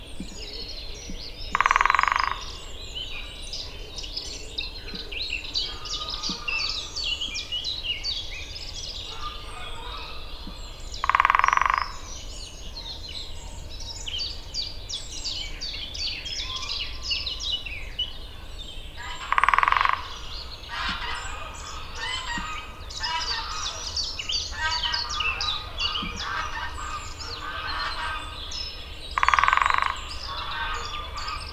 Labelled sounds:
Great Spotted Woodpecker (Dendrocopos major)
- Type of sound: drumming
- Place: Bonrepos, Hautes-Pyrénées, Occitanie, France
- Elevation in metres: 500
- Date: 2017-03-24 07:30
- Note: Tascam DR05 - Parabole Wildtronics. Bonrepos (65)